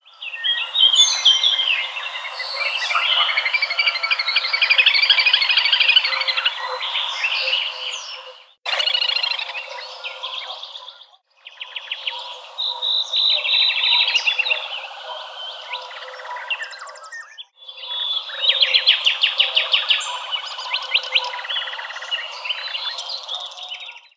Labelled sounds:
Little Grebe (Tachybaptus ruficollis)
- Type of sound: call
- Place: Cegléd, Ceglédi, Pest County, Hungary
- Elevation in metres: 100
- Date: 2013-05-09 12:23
- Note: Partly submersed area with ponds, many shrubs and trees, at the rim of a town